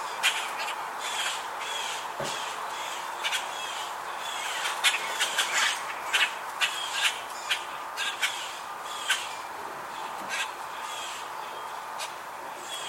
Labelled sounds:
Common Grackle (Quiscalus quiscula)
- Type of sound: flight call